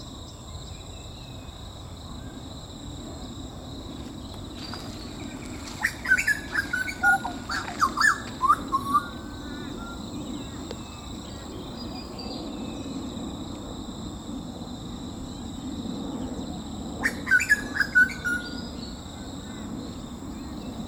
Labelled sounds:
Grey Butcherbird (Cracticus torquatus)
- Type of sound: song